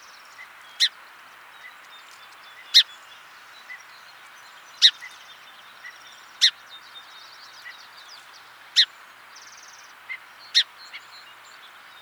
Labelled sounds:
Song Sparrow (Melospiza melodia)
- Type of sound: call